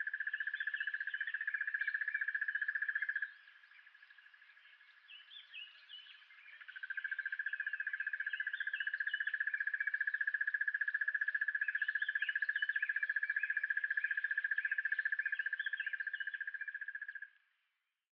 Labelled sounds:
Crested Barbet (Trachyphonus vaillantii)
- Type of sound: song